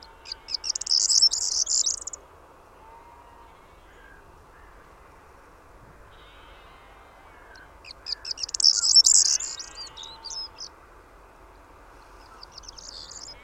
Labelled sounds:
Corn Bunting (Emberiza calandra)
- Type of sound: song